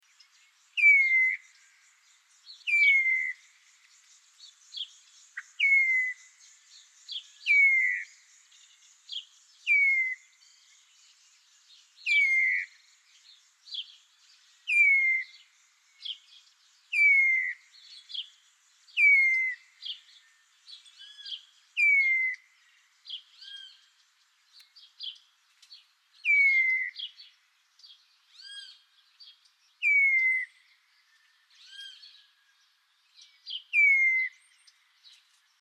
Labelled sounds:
Rufous-backed Thrush (Turdus rufopalliatus)
- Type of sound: call
- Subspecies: rufopalliatus
- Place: Parque Ecologico Metropolitano, Tepic, Nayarit, Mexico
- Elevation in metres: 900
- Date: 2019-04-25 06:34